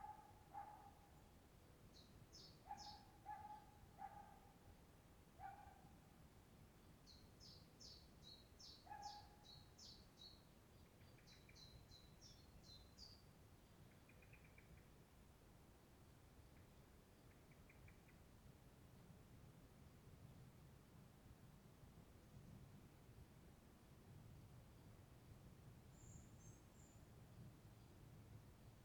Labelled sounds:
Common Chiffchaff (Phylloscopus collybita)